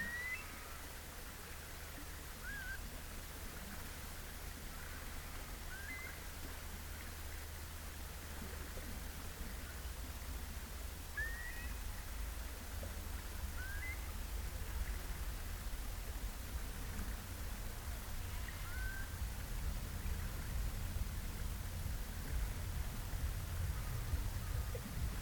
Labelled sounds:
Eurasian Curlew (Numenius arquata)
- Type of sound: nocturnal flight call